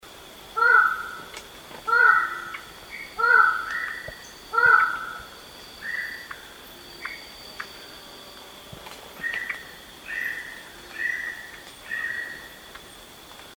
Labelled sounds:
Highland Tinamou (Nothocercus bonapartei)
- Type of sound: song
- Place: RNA Reinita Cielo Azul, Colombia
- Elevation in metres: 1800
- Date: 2014-02-25